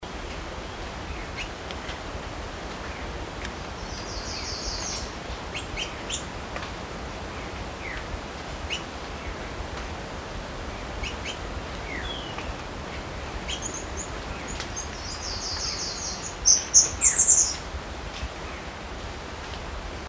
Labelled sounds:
Roraiman Flycatcher (Myiophobus roraimae)
- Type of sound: call, song
- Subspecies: rufipennis
- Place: Zamora-Chinchipe: Filo de Chumbiriatza, tepui 4.5 km SW Las Orchideas, above "Cabañas Yankuam", Nangaritza Valley, Ecuador
- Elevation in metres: 1550
- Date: 2007-04-03 07:05